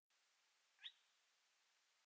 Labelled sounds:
Spotted Crake (Porzana porzana)
- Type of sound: call, flight call, nocturnal flight call
- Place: Beaucamps-Ligny, Nord, Hauts-de-France, France
- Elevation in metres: 40
- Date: 2020-04-07 00:28
- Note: Single call, but rather no doubt on the species